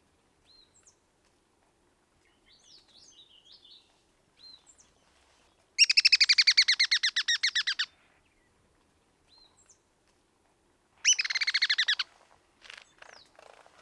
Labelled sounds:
Black-crested Tit-Tyrant (Anairetes nigrocristatus)
- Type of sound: call